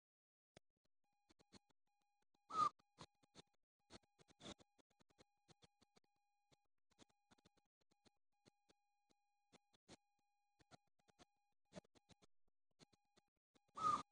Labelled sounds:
Collared Scops Owl (Otus lettia)
- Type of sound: call
- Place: Bolpur, Birbhum, West Bengal, India
- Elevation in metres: 60
- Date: 2015-12-18 21:20